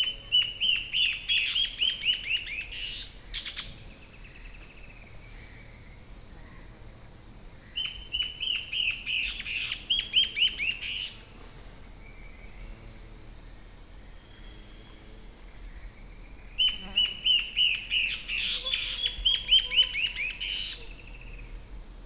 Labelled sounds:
Peruvian Warbling Antbird (Hypocnemis peruviana)
- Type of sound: song